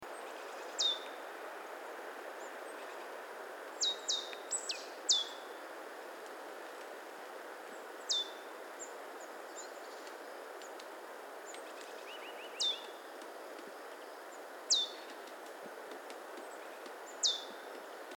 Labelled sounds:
Marsh Tit (Poecile palustris)
- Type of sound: call
- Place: Poland Białowieża (near Budy), Hajnówka County, Podlaskie Voivodeship, Poland
- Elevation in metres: 180
- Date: 2013-04-01 11:53